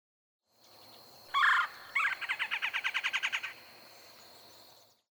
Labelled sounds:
Red-bellied Woodpecker (Melanerpes carolinus)
- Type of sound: call
- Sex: female, male
- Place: Three Lakes WMA, Kenansville, Osceola, Florida, United States
- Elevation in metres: 20
- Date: 2014-03-20 08:36
- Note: first call male, answered by nearby female